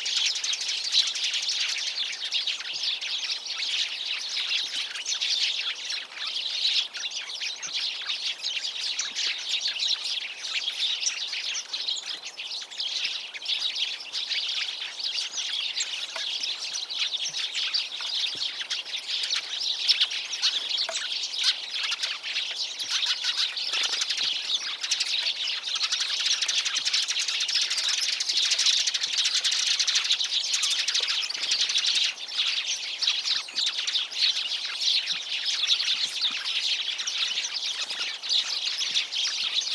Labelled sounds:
Eurasian Tree Sparrow (Passer montanus)
- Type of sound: call